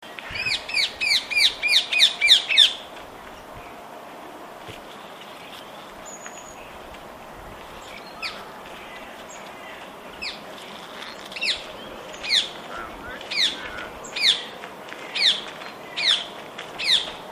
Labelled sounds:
Rose-ringed Parakeet (Psittacula krameri)
- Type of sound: call
- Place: Barnes WWT Reserve, London, United Kingdom
- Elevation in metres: 6
- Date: 2008-03-21 09:20